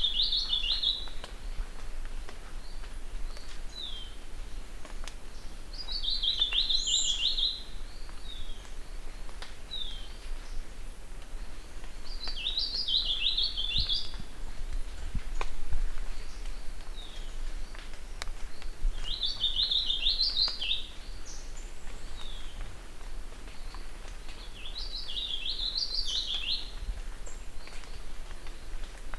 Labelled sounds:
Brown-capped Vireo (Vireo leucophrys)
- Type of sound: song